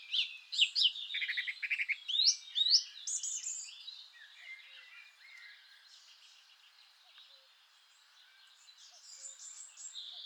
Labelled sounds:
Song Thrush (Turdus philomelos)